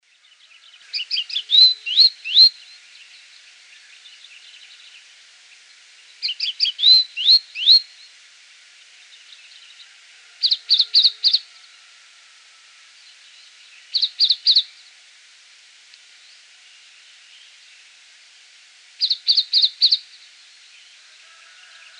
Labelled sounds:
Masked Gnatcatcher (Polioptila dumicola)
- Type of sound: song
- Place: Acambuco, Tartagal, Salta, Argentina
- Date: 2005-05-10